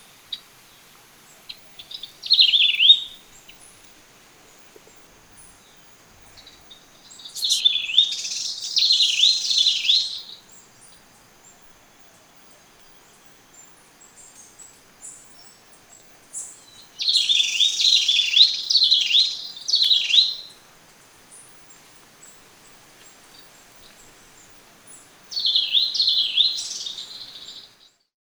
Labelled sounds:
Rufous-naped Greenlet (Pachysylvia semibrunnea)